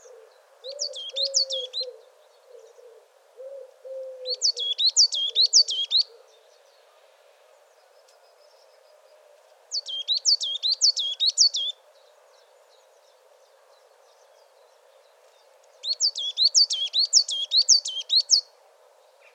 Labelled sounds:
Coal Tit (Periparus ater)
- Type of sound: song
- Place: Istres, Bouches-du-Rhône, Provence-Alpes-Côte d'Azur, France
- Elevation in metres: 40
- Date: 2020-03-08 11:30